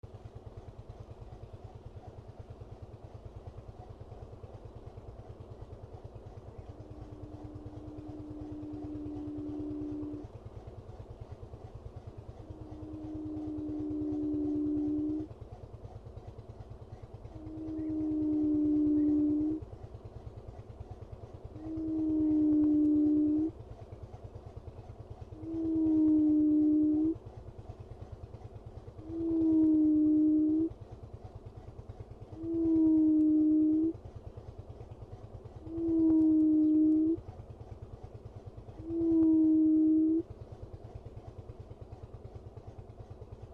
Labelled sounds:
Common Buttonquail (Turnix sylvaticus)
- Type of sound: song
- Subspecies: sylvaticus
- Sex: female
- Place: sidi moussa-oualidia, el jadida, marruecos, Morocco
- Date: 2017-06-21
- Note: Sesión de canto 27 de la que vendremos a llamar hembra primera. En la parcela donde grabé el día 21 de junio se dio la atípica circunstancia de que había dos hembras de torillo cantando a la vez pues sus territorios eran anexos el uno al otro. Ignoro si cuando las poblaciones de esta especie estaban sanas esa situación era o no más frecuente, pero a día de hoy no lo es en absoluto. Coloqué dos grabadoras intentando que cada uno de los aparatos coincidieran cerca del cantadero de cada uno de los ejemplares. La hembra primera se mostraba mucho más activa cantando que la segunda y su voz era más ronca con llamadas más prolongadas. En alguna ocasión se escucha a la otra hembra respondiendo en la lejanía. Por desgracia hay motores de gasolina cercanos que los lugareños utilizan para accionar bombas de agua con las que regar sus parcelas de cultivo, pero el audio tiene el suficiente interés ornitológico como para subirlo a la web aun con un fuerte filtraje el cual, por otra parte, no parece afectar al canto demasiado debido a su concreto rango de frecuencia sonora. El torillo andaluz tiene una interesante inversión en los papeles sexuales poco frecuente en las aves, ya que la hembra, que es más colorida y casi un tercio mayor que el macho, canta y defiende el territorio mientras que él es quien incuba y cuida de los polluelos